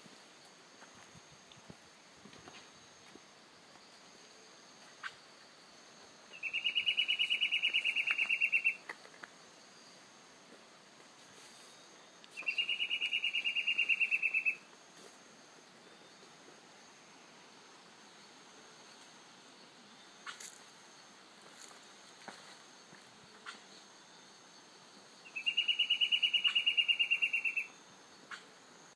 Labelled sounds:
Western Fire-eye (Pyriglena maura)
- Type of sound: song